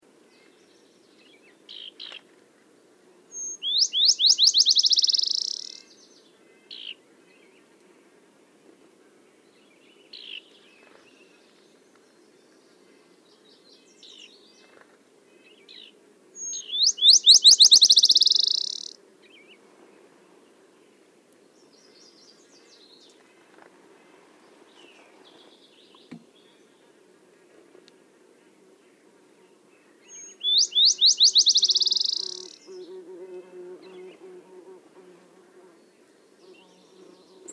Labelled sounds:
Black-chinned Sparrow (Spizella atrogularis)
- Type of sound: song
- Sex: male
- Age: adult
- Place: Deadwood Road, Placer County, California, United States
- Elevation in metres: 1500
- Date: 2021-06-10 07:23
- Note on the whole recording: Same individual as in previous recording, this recording after a short playback, bird flew to a closer perch. Very odd 'mechanical' sound well heard in the second and the last song. Sort of sounds like a wing-whirr, but nothing in the literature mentions this or ANY non-vocal sounds. In perfect time with the trill. Maybe the perch (top of a thin snag) was a loose bit of wood and vibrated as the bird gave it's energetic trill?? I am stumped